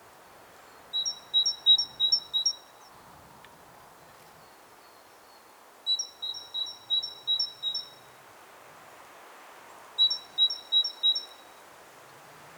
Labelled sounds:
Great Tit (Parus major)
- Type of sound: song